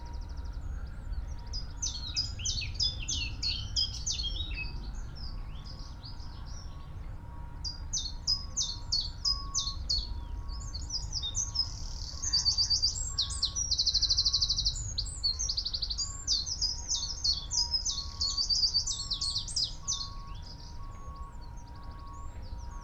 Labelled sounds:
Eurasian Blackcap (Sylvia atricapilla)
- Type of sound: song
- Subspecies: atricapilla
- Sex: male
- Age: adult
- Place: Ryedale District (near West Lutton), North Yorkshire, England, United Kingdom
- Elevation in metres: 110
- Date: 2024-04-08 06:22
- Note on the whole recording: Blackcap song ... taken from unattended time edited extended recording ... background noise